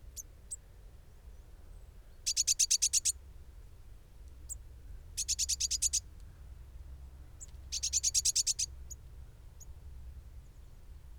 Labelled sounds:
Eurasian Blue Tit (Cyanistes caeruleus)
- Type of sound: call